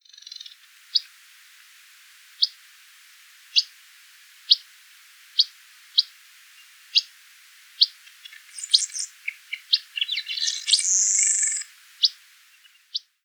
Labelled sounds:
Green-winged Pytilia (Pytilia melba)
- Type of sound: call
- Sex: male
- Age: adult
- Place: City of Matlosana (near Orkney), Southern DC, North West, South Africa
- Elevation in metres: 1300
- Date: 2019-11-03 15:00
- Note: Contact call from riverine vegetation